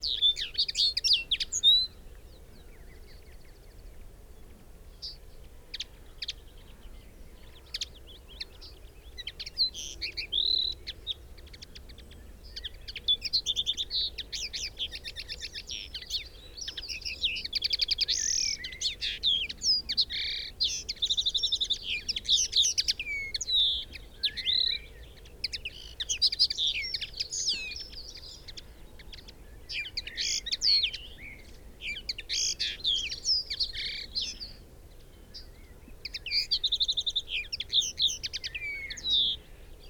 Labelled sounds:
Common Linnet (Linaria cannabina)
- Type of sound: flight call, song
- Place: Ryedale District (near West Lutton), North Yorkshire, England, United Kingdom
- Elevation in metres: 90
- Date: 2017-05-20 06:27